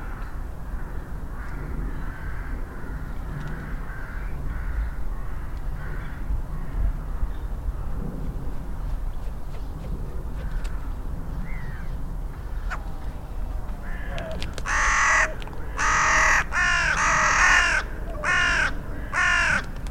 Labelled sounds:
Carrion Crow (Corvus corone)
- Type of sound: call